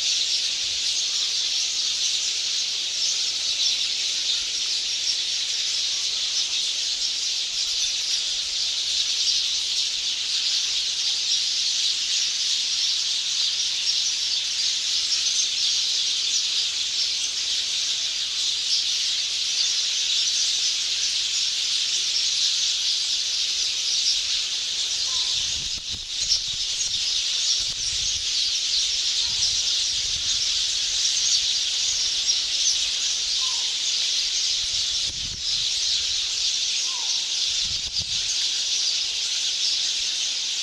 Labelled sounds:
House Sparrow (Passer domesticus)
- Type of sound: call